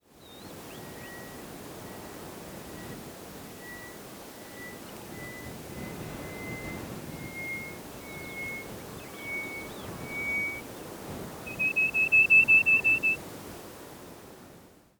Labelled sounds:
Greater Hoopoe-Lark (Alaemon alaudipes)
- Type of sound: song
- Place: Douz, Kebili, Tunisia
- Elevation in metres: 50
- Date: 2016-02-14 10:15